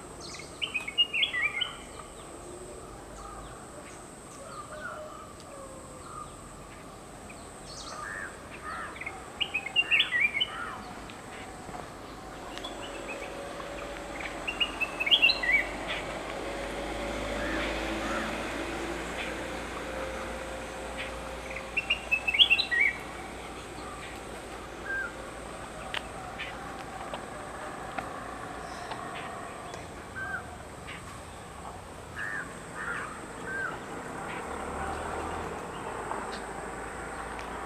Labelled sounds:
Flame-throated Bulbul (Rubigula gularis)
- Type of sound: call